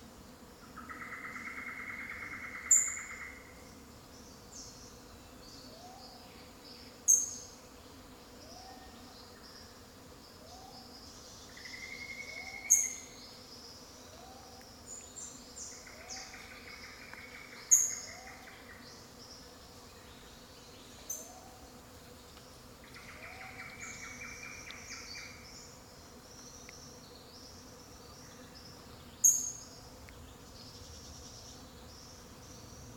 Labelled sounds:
Green Catbird (Ailuroedus crassirostris)
- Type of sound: call
- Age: adult
- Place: Jollys Lookout, Moreton Bay Region, Queensland, Australia
- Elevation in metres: 380
- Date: 2021-03-10 08:30
- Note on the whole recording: Contact call? Several birds moving around, may have been juveniles involved - unsure. No modifications apart from shortening the sequence a bit